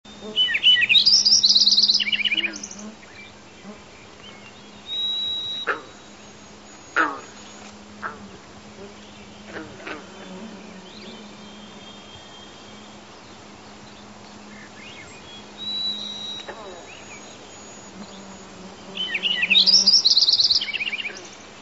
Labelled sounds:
Lincoln's Sparrow (Melospiza lincolnii)
- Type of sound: song
- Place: Ferd's Bog, Adirondack Mountains, New York, United States
- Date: 1999-06-08